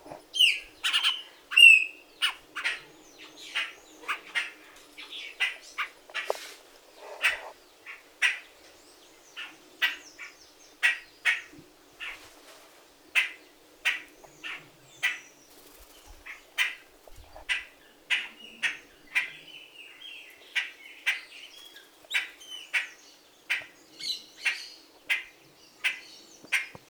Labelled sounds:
Chopi Blackbird (Gnorimopsar chopi)
- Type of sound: call